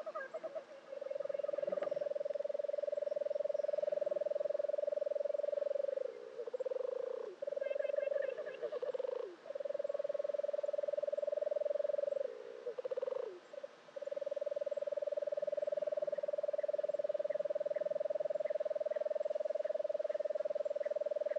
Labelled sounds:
Lesser Nighthawk (Chordeiles acutipennis)